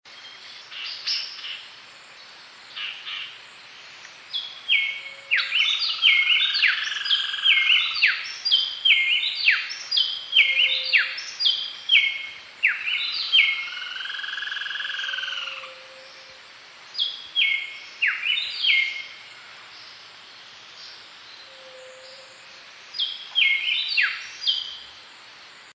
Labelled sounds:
Buff-breasted Wren (Cantorchilus leucotis)
- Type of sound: alarm call, song
- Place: Igarapé do Limão, Ilha do Curuá, Arquipélago do Bailique, Macapá, Amapá, Brazil
- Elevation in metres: 30
- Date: 1996-11-14 6:41